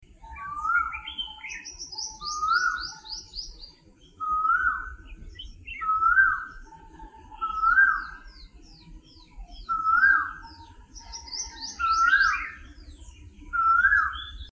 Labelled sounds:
Asian Koel (Eudynamys scolopaceus)
- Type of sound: call, song
- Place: Aldona, North Goa, Goa, India
- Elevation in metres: 0
- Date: 2012-04-20 07:46